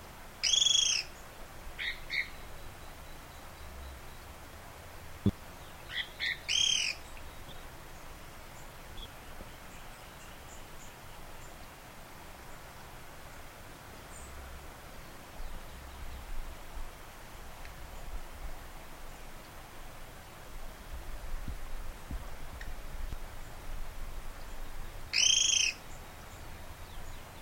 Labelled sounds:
Pale-eyed Pygmy Tyrant (Atalotriccus pilaris)
- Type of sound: song